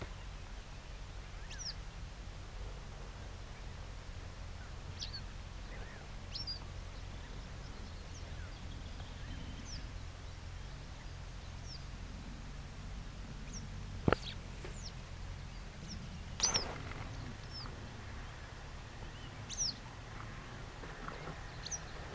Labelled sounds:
Western Yellow Wagtail (Motacilla flava)
- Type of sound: call
- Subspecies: flavissima
- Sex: male
- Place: Arrondissement d'Abbeville (near Le Crotoy), Somme, Hauts-de-France, France
- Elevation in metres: 10
- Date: 2021-04-30 09:37